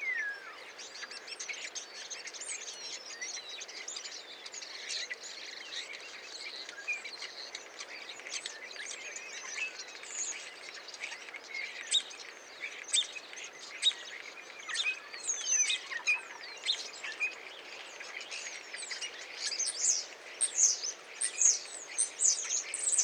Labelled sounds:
Common Starling (Sturnus vulgaris)